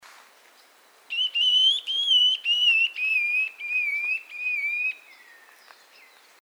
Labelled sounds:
Rufous-browed Peppershrike (Cyclarhis gujanensis)
- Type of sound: call
- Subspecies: virenticeps
- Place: Quebrada Negrahuasi, Zona Reservada Laquipampa, Ferrenafe, Lambayeque, Peru
- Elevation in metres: 800
- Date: 2013-06-12 08:30